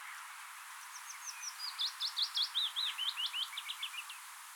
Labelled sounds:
Willow Warbler (Phylloscopus trochilus)
- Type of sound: song
- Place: Amersfoort, Amersfoort, Utrecht, Netherlands
- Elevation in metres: 10
- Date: 2017-04-13 14:30